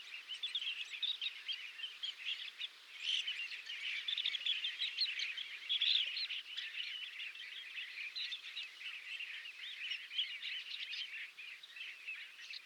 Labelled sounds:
Dunlin (Calidris alpina)
- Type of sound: call